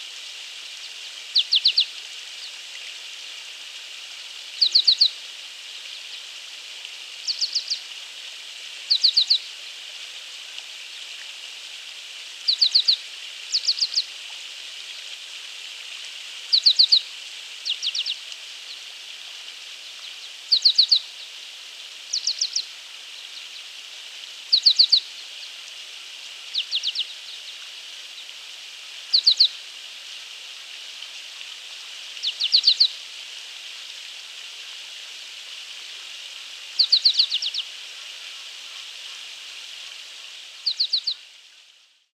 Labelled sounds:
African Pied Wagtail (Motacilla aguimp)
- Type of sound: song